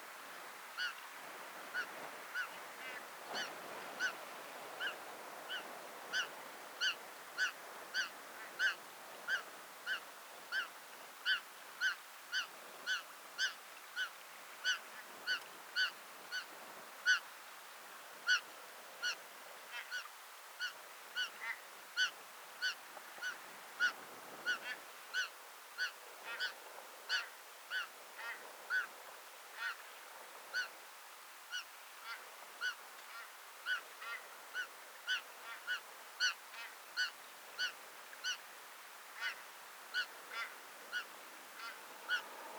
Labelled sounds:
Pink-footed Goose (Anser brachyrhynchus)
- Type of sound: flight call